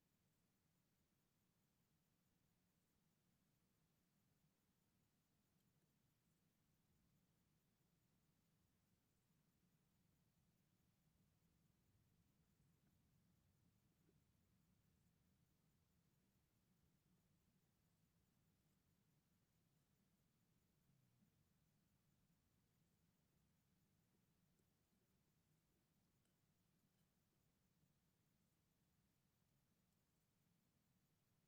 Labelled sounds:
Pholidoptera littoralis
- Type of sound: calling song